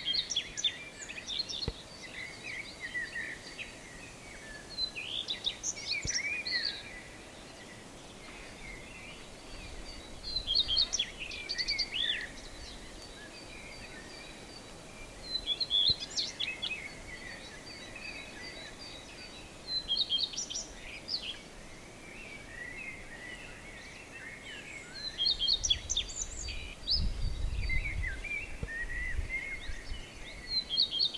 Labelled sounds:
Common Redstart (Phoenicurus phoenicurus)
- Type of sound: song